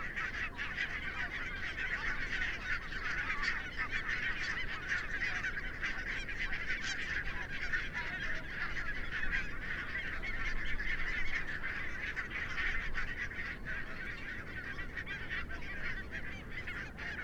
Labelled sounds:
Barnacle Goose (Branta leucopsis)